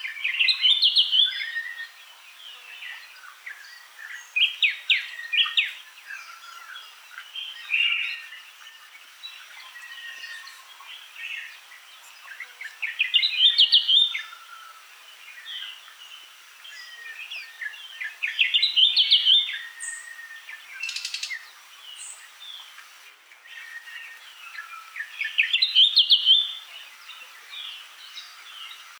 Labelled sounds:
Black-and-white Shrike-flycatcher (Bias musicus)